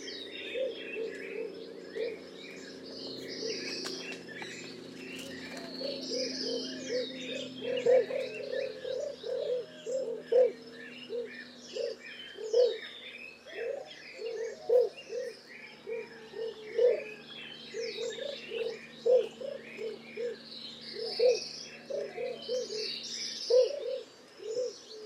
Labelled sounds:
Russet-crowned Motmot (Momotus mexicanus)